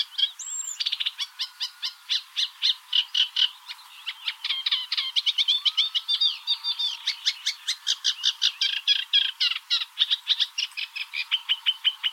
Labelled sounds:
Eurasian Reed Warbler (Acrocephalus scirpaceus)
- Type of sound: song